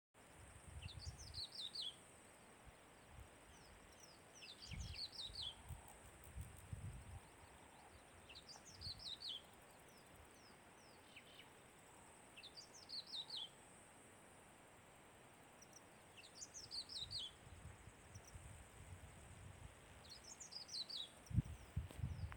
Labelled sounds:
Yellow-bellied Eremomela (Eremomela icteropygialis)
- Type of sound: song
- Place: oljoro arusha, Tanzania
- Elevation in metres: 1000
- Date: 2020-02-14 11:16
- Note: an individual on top of a small vachellia tree